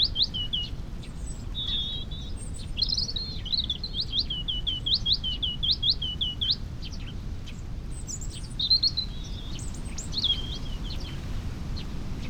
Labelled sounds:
European Robin (Erithacus rubecula)
- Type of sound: song
- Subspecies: melophilus
- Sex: male
- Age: adult
- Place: Ryedale District (near Helperthorpe), North Yorkshire, England, United Kingdom
- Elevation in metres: 80
- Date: 2024-02-04 07:35
- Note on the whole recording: Robin song ... from an extended time edited extended recording ... background noise